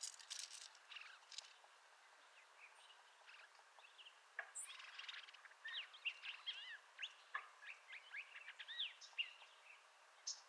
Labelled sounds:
Curve-billed Thrasher (Toxostoma curvirostre)
- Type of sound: song